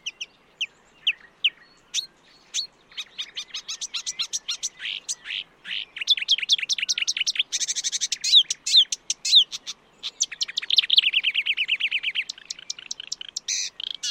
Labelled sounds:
Marsh Warbler (Acrocephalus palustris)
- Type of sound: song